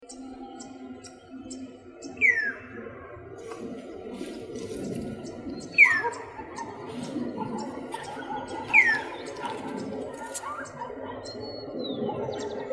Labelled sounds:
Chestnut-crowned Antpitta (Grallaria ruficapilla)
- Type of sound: alarm call
- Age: adult
- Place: Cajicá, Cajicá, Cundinamarca, Colombia
- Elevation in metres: 2600
- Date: 2019-12-14 07:00
- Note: Individuo registrado en el cerro de la M Cajicá en un área intervenida de matorral nativo